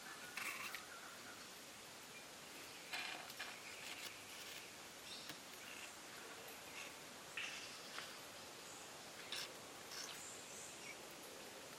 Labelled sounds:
Black-girdled Barbet (Capito dayi)
- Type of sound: call
- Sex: female
- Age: adult
- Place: Feliz Natal, Fazenda Bahia, Mato Grosso, Brazil
- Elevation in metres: 360
- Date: 2023-02-22 9:43
- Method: in the hand